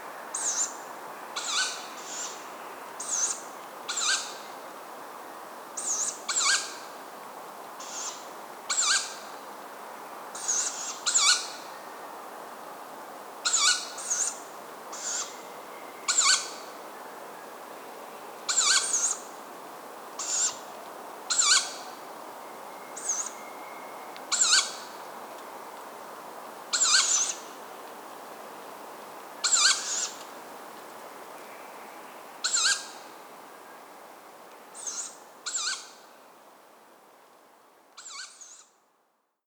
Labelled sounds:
Tawny Owl (Strix aluco)
- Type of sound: begging call